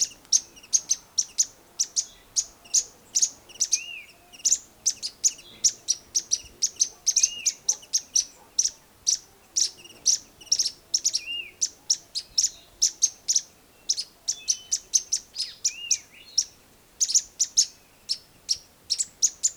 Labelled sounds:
Streaked Xenops (Xenops rutilans)
- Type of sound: alarm call